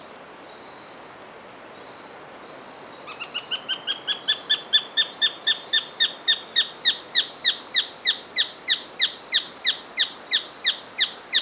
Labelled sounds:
Planalto Tapaculo (Scytalopus pachecoi)
- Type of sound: song
- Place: Cañaveral bajo mirador al río Yabotí, Parque Provincial Moconá, Misiones, Argentina
- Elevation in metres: 271
- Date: 2011-05-21 17:07
- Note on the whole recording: El sol estaba cerca del horizonte y con sombra en el lugar, por lo que puede ser un canto crepuscular o un canto desencadenado por un vehículo que se acercaba. 25º C, sin viento. En un cañaveral renovado luego del desastre de la construcción del nuevo 'mirador' al río Yabotí